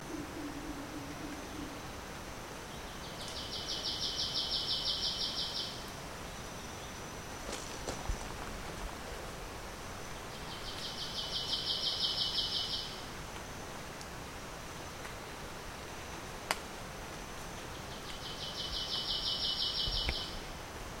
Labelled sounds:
Chestnut-throated Flycatcher (Myiagra castaneigularis)
- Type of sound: song
- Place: Colo-y-Suva, Fiji
- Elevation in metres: 250
- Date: 2010-08-01 12:40